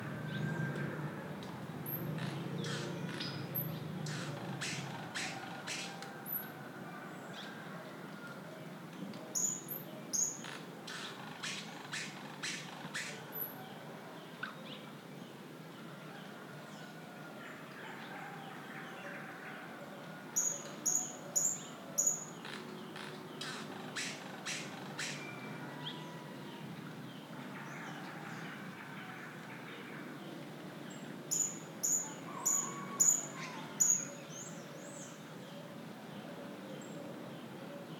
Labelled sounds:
White-bellied Hummingbird (Elliotomyia chionogaster)
- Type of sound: song, subsong
- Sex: male
- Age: adult
- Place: La Guardia, Provincia de Andrés Ibáñez, Departamento de Santa Cruz, Bolivia
- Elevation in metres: 550
- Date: 2021-05-30 08:00
- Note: Natural song and bubbling sound. No reason for aggression against other birds or playback!